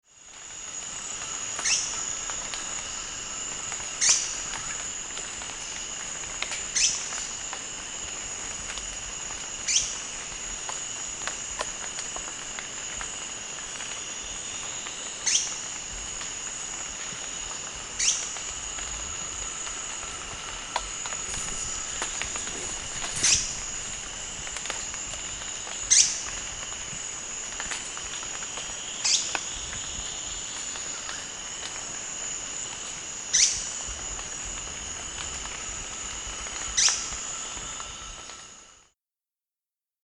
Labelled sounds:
Rufous-rumped Foliage-gleaner (Philydor erythrocercum)
- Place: Régina, Inselberg Virginie, French Guiana
- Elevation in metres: 100
- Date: 2011-05-28